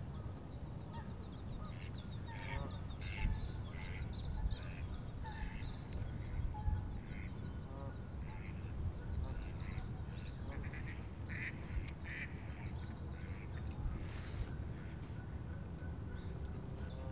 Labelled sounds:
Canada Goose (Branta canadensis)
- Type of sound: call